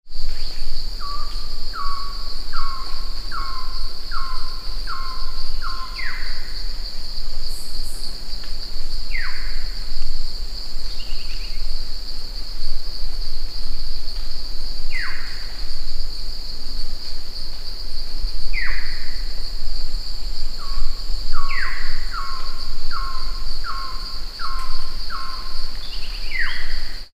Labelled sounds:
Red-headed Trogon (Harpactes erythrocephalus)
- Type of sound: song
- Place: Paya Wa west transect, Alaungdaw Kathapa National Park, Myanmar
- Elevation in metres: 410
- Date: 2006-09-11 10:37